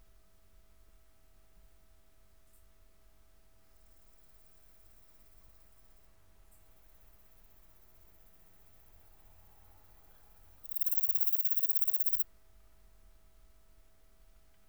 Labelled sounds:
Pyrenean Bush-cricket (Antaxius hispanicus)